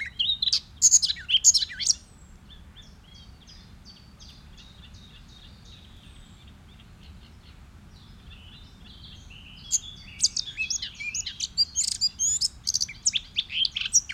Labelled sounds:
Eurasian Blackcap (Sylvia atricapilla)
- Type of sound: song